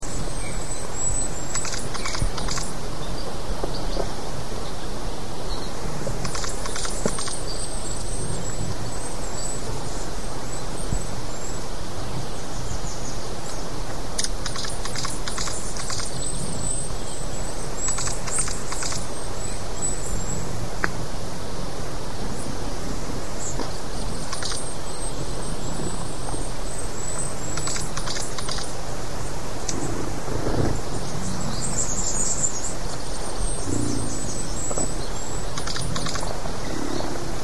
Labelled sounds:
Tyrian Metaltail (Metallura tyrianthina)
- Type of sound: song
- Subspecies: smaragdinicollis
- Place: Chojña Khota, first lower camp; near Inquisivi, La Paz 3100 -, Bolivia
- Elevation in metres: 3200
- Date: 1993-12-08 7:00